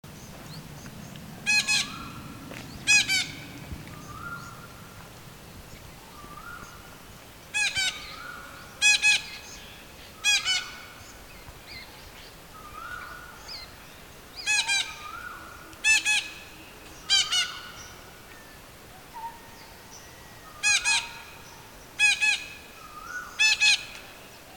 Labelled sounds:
Red-breasted Parakeet (Psittacula alexandri)
- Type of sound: call
- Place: Sabsadao Station, Thablan National Park, Thailand
- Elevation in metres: 280
- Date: 2014-03-11 09:30
- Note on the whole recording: Two birds high up in tree. east of Sap Sadao ranger station